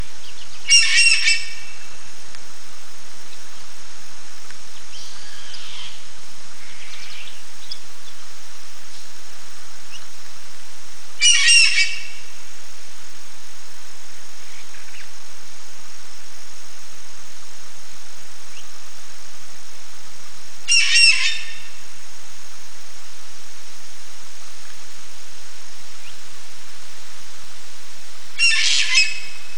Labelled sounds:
Whistling Heron (Syrigma sibilatrix)
- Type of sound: song
- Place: Salete, Santa Catarina, Brazil
- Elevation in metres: 550
- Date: 2011-05-01 09:56